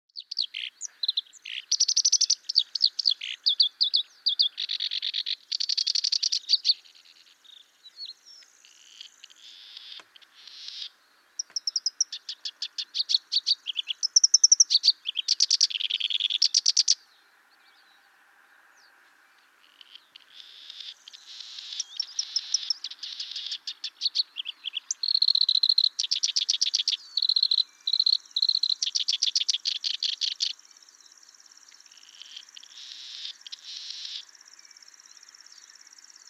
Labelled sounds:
Black-browed Reed Warbler (Acrocephalus bistrigiceps)
- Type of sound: song
- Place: Kiritappu area, Hokkaido, Japan
- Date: 2015-06-02 17:00